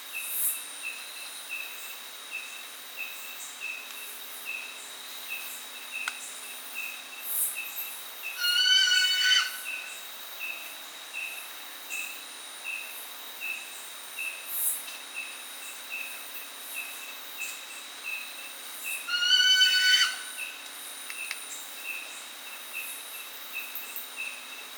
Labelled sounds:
Buffy Fish Owl (Ketupa ketupu)